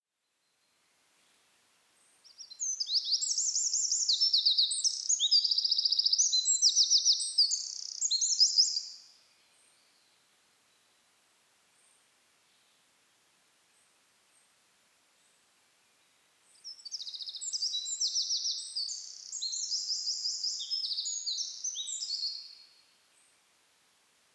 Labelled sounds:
Eurasian Wren (Troglodytes troglodytes)
- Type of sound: song
- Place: Gmina Uście Gorlickie (near Wysowa-Zdrój), gorlicki, Małopolskie, Poland
- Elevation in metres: 650
- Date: 2020-07-13 05:45
- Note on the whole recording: Mixed mountain forest, high pass filter 300 Hz 48 dB, ZOOM H1n